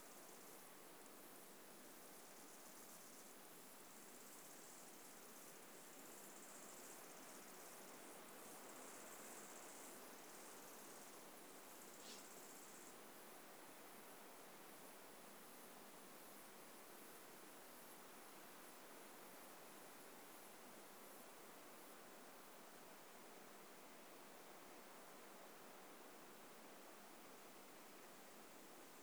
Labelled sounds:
Stripe-winged Grasshopper (Stenobothrus lineatus)
- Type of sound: calling song